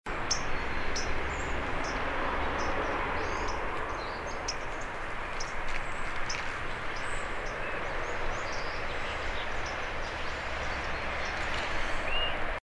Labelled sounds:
Northern Waterthrush (Parkesia noveboracensis)
- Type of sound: call
- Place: Swan Lake, Victoria, Vancouver Island, BC, Canada
- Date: 2012-09-06 06:49